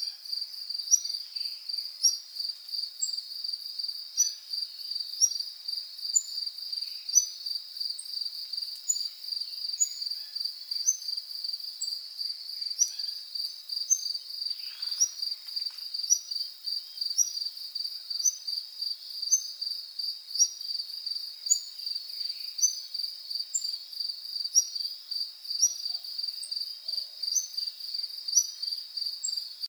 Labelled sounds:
Blue-throated Mountaingem (Lampornis clemenciae)
- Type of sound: song